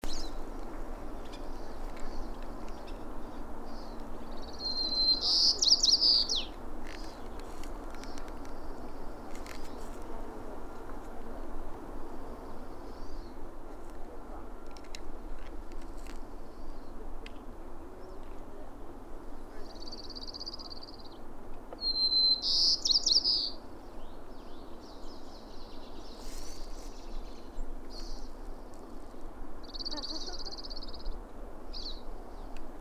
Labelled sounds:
White-crowned Sparrow (Zonotrichia leucophrys)
- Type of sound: song
- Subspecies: pugetensis
- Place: Mount Douglas, Victoria, Vancouver Island, BC, Canada
- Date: 2013-04-22 12:26